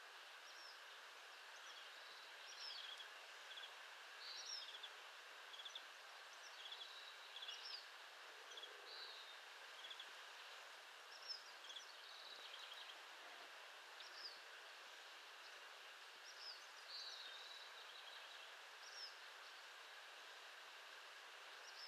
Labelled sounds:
Eared Quetzal (Euptilotis neoxenus)